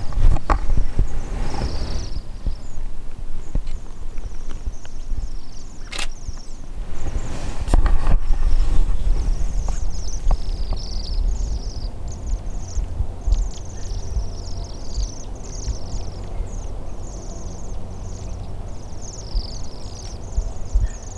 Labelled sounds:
Bohemian Waxwing (Bombycilla garrulus)
- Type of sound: song